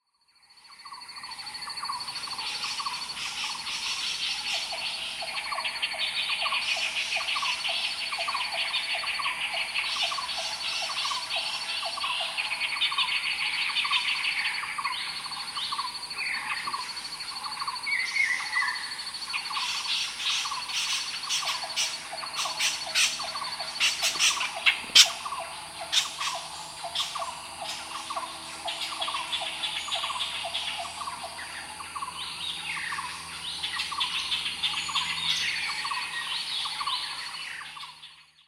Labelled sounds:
Ochraceous Bulbul (Alophoixus ochraceus)
- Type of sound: call
- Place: Fraser's Hill, Pahang, Malaysia
- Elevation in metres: 1200
- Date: 2014-03-08 09:00